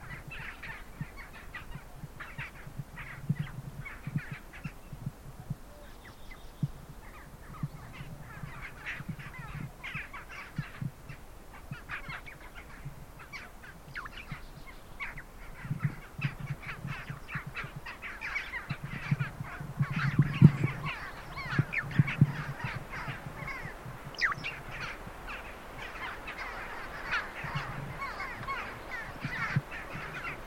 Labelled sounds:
Daurian Jackdaw (Coloeus dauuricus)
- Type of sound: flight call